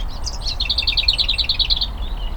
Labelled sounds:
Lesser Whitethroat (Curruca curruca)
- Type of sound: song
- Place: Vorselaar, Antwerpen, Vlaanderen, Belgium
- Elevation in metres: 10
- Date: 2017-04-18 13:07